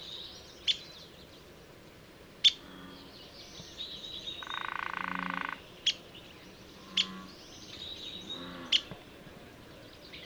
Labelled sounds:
White-winged Dove (Zenaida asiatica)
- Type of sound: song